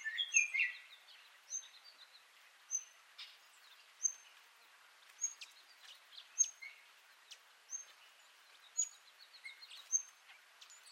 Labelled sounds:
Scott's Oriole (Icterus parisorum)